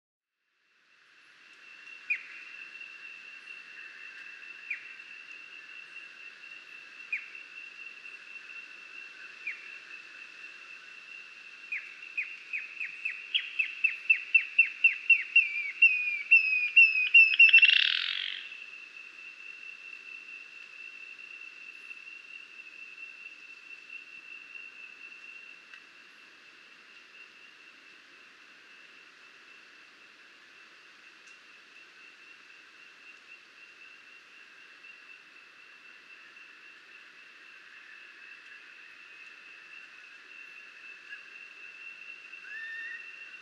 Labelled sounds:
Yellow-billed Jacamar (Galbula albirostris)
- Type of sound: call, song
- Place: Brownsberg, Brokopondo, Suriname
- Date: 2014-03-19 08:00